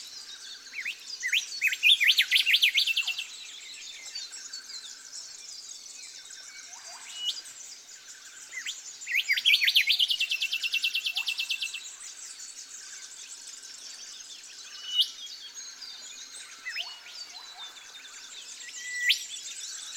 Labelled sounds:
Rufous Whistler (Pachycephala rufiventris)
- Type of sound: song